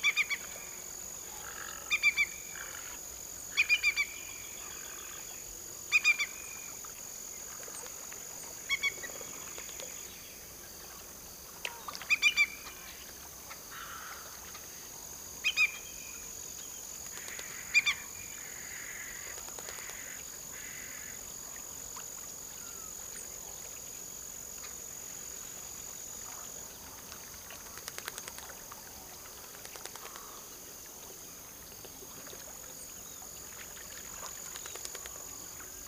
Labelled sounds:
Greater Yellowlegs (Tringa melanoleuca)